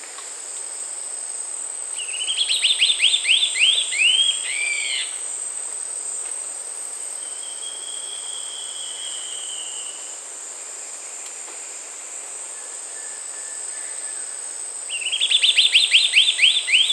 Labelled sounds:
Lunulated Antbird (Oneillornis lunulatus)
- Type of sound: song
- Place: Parque Nacional Yasuní, Orellana, Ecuador
- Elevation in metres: 240
- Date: 2019-07-02 13:00